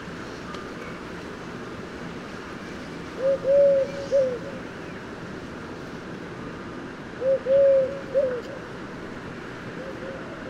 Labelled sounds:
Eurasian Collared Dove (Streptopelia decaocto)
- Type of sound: song